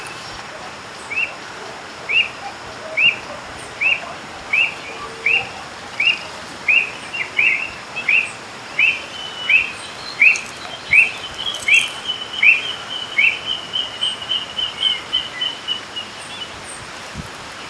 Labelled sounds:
Squirrel Cuckoo (Piaya cayana)
- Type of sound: song
- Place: Setor Samambaia, mata seca, perto da UFG-Agronomia, Goiânia-Goiás, Brazil
- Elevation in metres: 750
- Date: 2019-09-24 7:29
- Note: Canto gravado nas margens do rio Meia Ponte